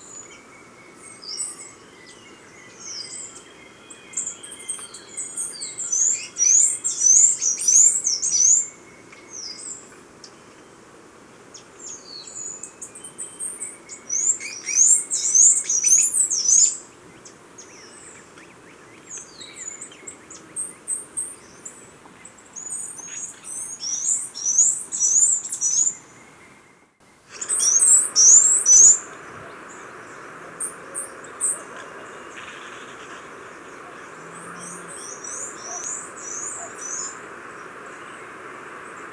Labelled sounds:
Black-capped Hemispingus (Kleinothraupis atropileus)
- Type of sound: dawn song